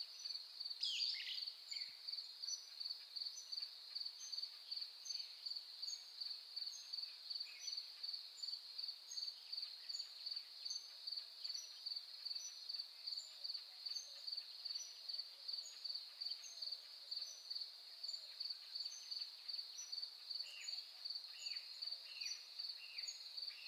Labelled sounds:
Sulphur-bellied Flycatcher (Myiodynastes luteiventris)
- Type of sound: dawn song